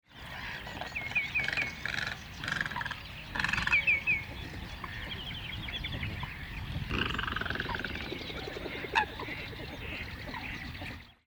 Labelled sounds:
Great Egret (Ardea alba)
- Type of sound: flight call
- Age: adult
- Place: Gmina Urszulin, Powiat włodawski, lubelskie, Poland
- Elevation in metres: 170
- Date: 2020-05-01 10:30